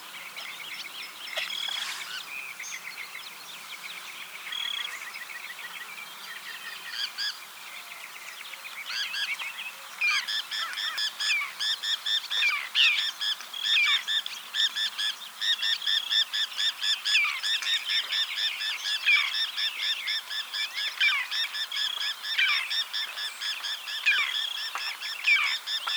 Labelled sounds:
Forster's Tern (Sterna forsteri)
- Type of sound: call